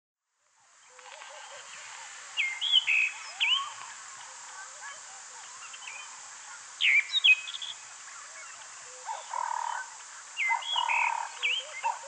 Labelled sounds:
Groundscraper Thrush (Turdus litsitsirupa)
- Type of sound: song
- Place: Omaruru area west, Namibia
- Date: 2016-11-11 8:30